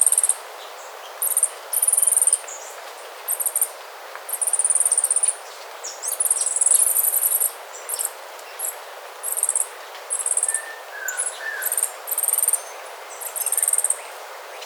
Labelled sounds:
Pearled Treerunner (Margarornis squamiger)
- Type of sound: call?